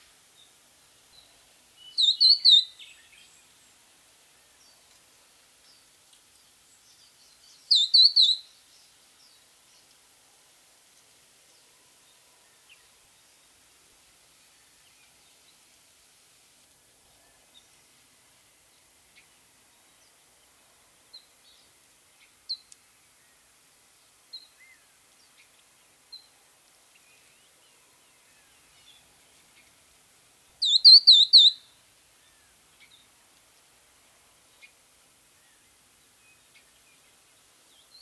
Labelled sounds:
Verdin (Auriparus flaviceps)